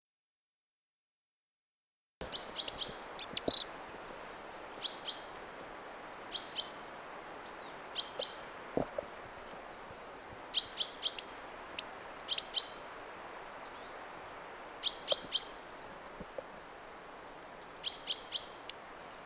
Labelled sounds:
Goldcrest (Regulus regulus)
- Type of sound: song
- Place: Trollskogen, Öland, Sweden
- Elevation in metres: 10
- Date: 2021-04-26 10:00